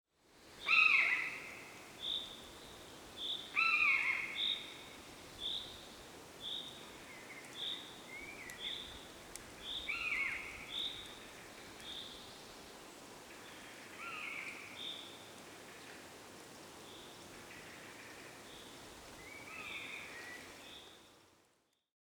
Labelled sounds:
Common Buzzard (Buteo buteo)
- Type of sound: flight call
- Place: Pidhirne, Irshavs'kyi district, Zakarpattia Oblast, Ukraine
- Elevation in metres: 850
- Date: 2023-05-06 17:20